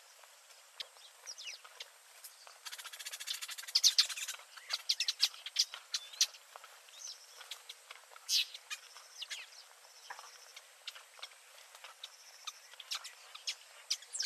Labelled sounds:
Black-headed Weaver (Ploceus melanocephalus)